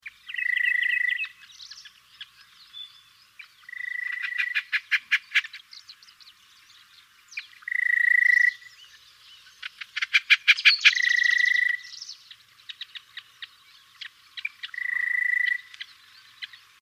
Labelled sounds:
Brubru (Nilaus afer)
- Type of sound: song
- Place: Witsand, South Africa
- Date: 2006-12-23